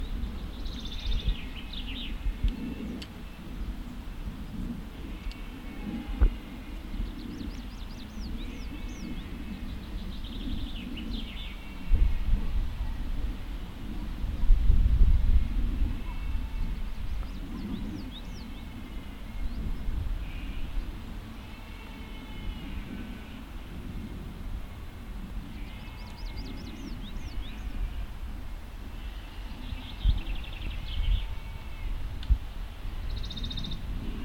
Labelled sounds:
Western Bonelli's Warbler (Phylloscopus bonelli)
- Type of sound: call, song
- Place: Ceillac, Hautes-Alpes, Provence-Alpes-Côte d'Azur, France
- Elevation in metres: 2100
- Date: 2019-07-10 15:40